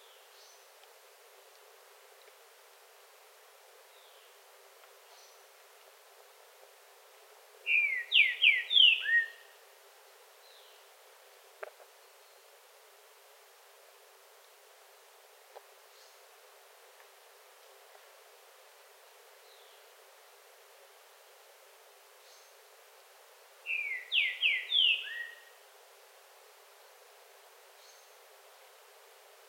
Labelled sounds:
Green-winged Saltator (Saltator similis)
- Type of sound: song